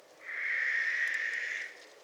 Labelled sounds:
Western Barn Owl (Tyto alba)
- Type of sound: flight call
- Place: Villepreux, Yvelines, Île-de-France, France
- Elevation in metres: 80
- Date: 2020-04-01 02:30